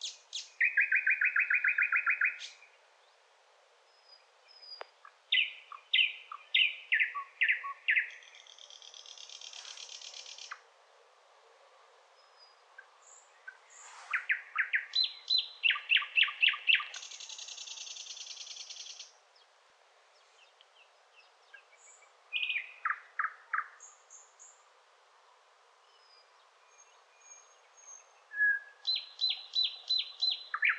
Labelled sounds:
Thrush Nightingale (Luscinia luscinia)
- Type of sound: song